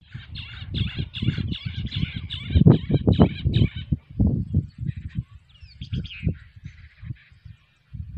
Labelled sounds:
Northern Pied Babbler (Turdoides hypoleuca)
- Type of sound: call
- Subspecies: hypoleuca
- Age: adult
- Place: Mandegee farm, oloitoktok, Kenya
- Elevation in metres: 1500
- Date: 2020-12-22 8:18
- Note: a family group calling